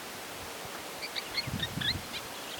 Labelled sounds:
Quailfinch (Ortygospiza atricollis)
- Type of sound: call
- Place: Walter Sisulu Local Municipality, Drakensberg District, Eastern Cape, South Africa
- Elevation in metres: 1400
- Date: 2019-11-22 05:30